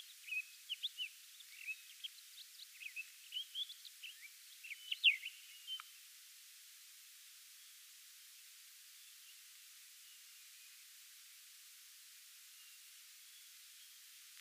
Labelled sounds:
Townsend's Solitaire (Myadestes townsendi)
- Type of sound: flight song